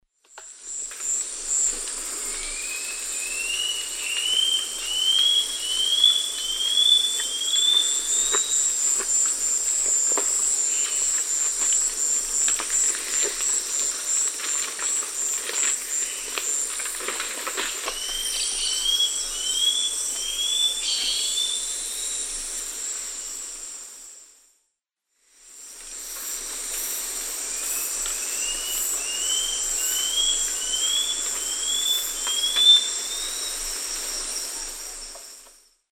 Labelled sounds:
Banded Antbird (Dichrozona cincta)
- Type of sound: song
- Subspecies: stellata
- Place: Sucumbíos: Pañacocha, left (n) bank Río Napo, Ecuador
- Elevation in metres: 230